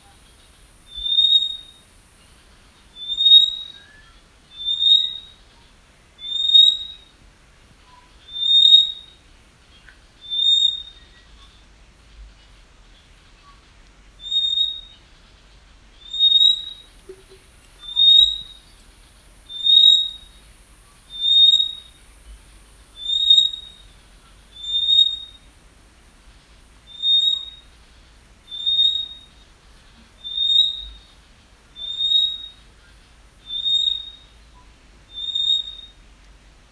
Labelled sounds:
White-headed Robin-Chat (Cossypha heinrichi)
- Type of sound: call